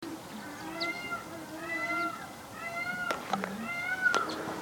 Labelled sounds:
Indian Peafowl (Pavo cristatus)
- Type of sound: song
- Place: Benfontijn Gamereserve, Lejweleputswa, Free State, South Africa
- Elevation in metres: 1200
- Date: 2013-01-10
- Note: feral population